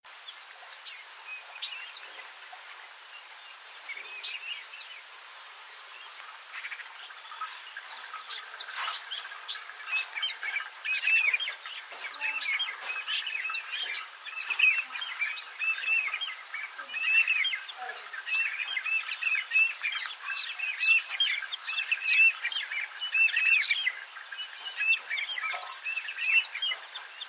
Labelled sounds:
Baglafecht Weaver (Ploceus baglafecht)
- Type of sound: song
- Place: Igumbilo Ranch, Makete, Njombe, Mbeya Region, Tanzania
- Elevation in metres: 2600
- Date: 2018-12-27 06:00
- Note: Thanks to David Moyer for ID help!